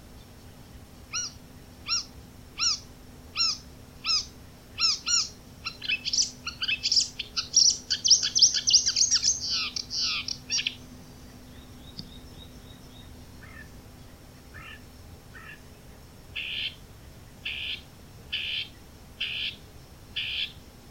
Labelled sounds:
Marsh Warbler (Acrocephalus palustris)
- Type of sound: song